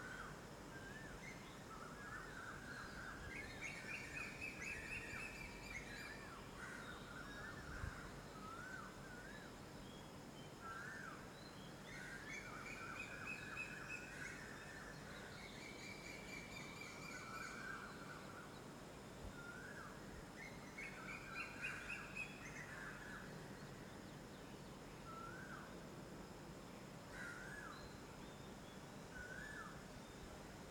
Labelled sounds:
Asian Koel (Eudynamys scolopaceus)
- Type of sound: call